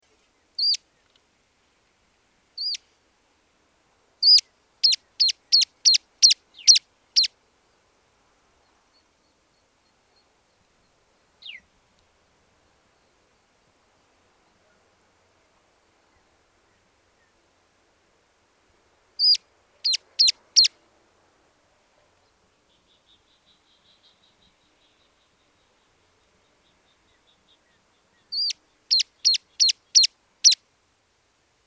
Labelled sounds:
Brown-backed Chat-Tyrant (Ochthoeca fumicolor)
- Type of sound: call, song
- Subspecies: brunneifrons
- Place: Papallacta Pass, Napo, Ecuador
- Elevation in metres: 3800
- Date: 2010-06-30 11:00